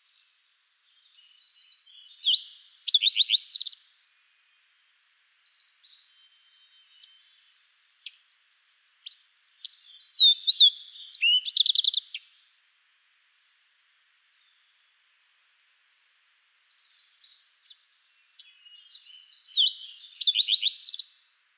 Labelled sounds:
Sooty Fox Sparrow (Passerella unalaschcensis)
- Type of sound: song